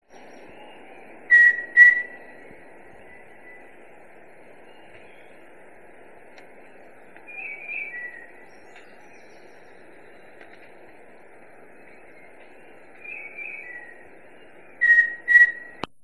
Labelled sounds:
Rufous-breasted Antthrush (Formicarius rufipectus)
- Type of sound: song
- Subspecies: rufipectus
- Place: Fortuna Forest Reserve, Chiriquí, Panama
- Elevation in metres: 1400
- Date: 2009-03-24